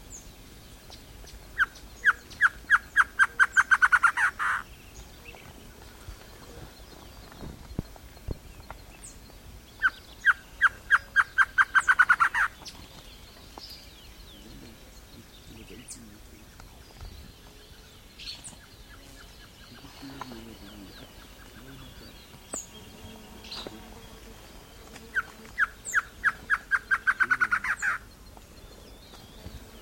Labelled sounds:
Silvery-cheeked Antshrike (Sakesphorus cristatus)
- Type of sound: song